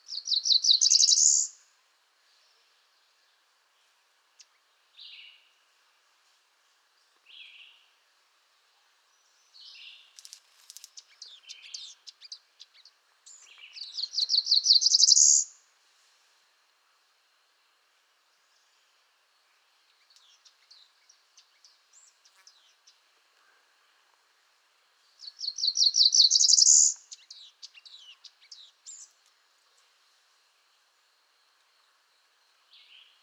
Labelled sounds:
Cerulean Warbler (Setophaga cerulea)
- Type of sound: song